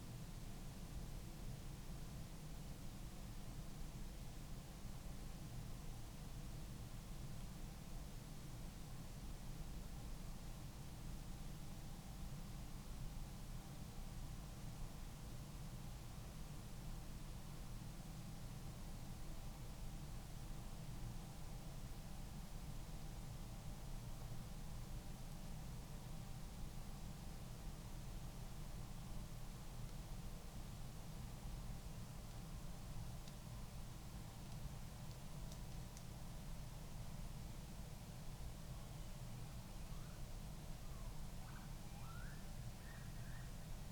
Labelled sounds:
Tawny Owl (Strix aluco)